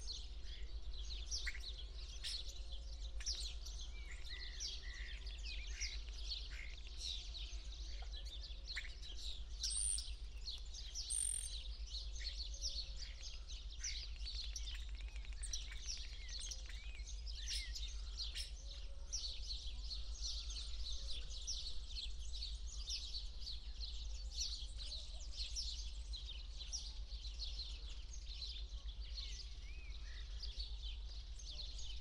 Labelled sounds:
Spotless Starling (Sturnus unicolor)